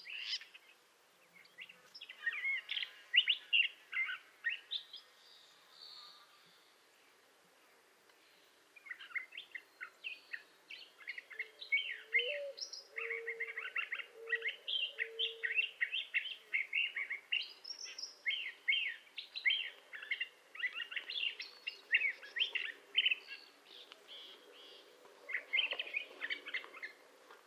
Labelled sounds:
Curve-billed Thrasher (Toxostoma curvirostre)
- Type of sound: song